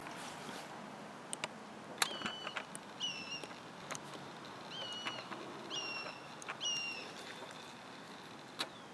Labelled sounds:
Forest Buzzard (Buteo trizonatus)
- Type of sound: flight call
- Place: Cape Town, Cape Town, Western Cape, South Africa
- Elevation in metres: 100
- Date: 2016-02-11 10:00
- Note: This recording is of an immature Forest Buzzard, a species that breeds on the eastern slopes of Table Mountain. These young birds are very vocal once they've left the nest and are commonly heard in this area of Cape Town in late summer